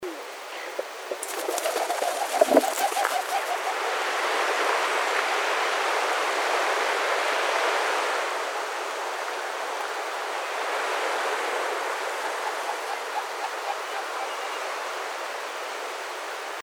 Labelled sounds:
New Zealand Pigeon (Hemiphaga novaeseelandiae)
- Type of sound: call
- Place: Akaroa, Canterbury, New Zealand
- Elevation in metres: 0
- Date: 2014-12-05 19:30
- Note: A cut-off 'coo' followed by flapping from two birds as they flew from about 3m up in small tree by harbor in response to the passing of a harrier that flew low overhead